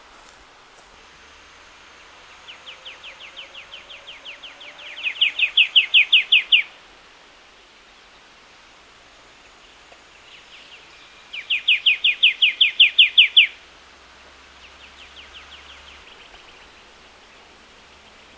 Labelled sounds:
White-shouldered Triller (Lalage sueurii)
- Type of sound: song
- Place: camplong Timor, Indonesia
- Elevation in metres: 110
- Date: 2015-07-13 08:30